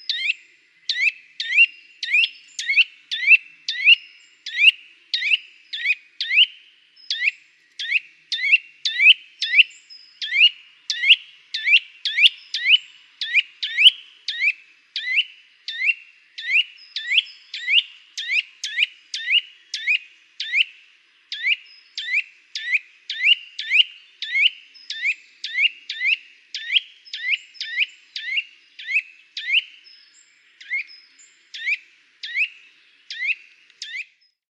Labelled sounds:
Eurasian Nuthatch (Sitta europaea)
- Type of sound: call